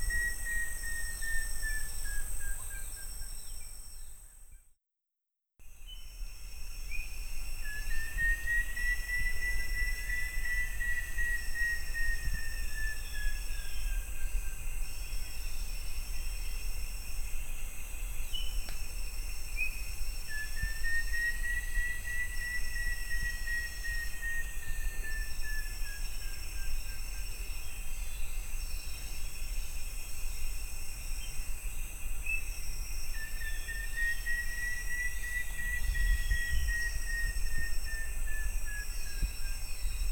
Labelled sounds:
Chocolate-backed Kingfisher (Halcyon badia)
- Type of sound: call